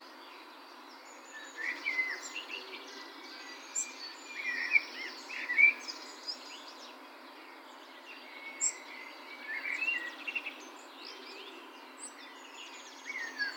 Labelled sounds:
Common Blackbird (Turdus merula)
- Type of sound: call, song
- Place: Bobingen / Schwettinger -in Bayern, Germany
- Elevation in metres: 516
- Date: 2021-05-10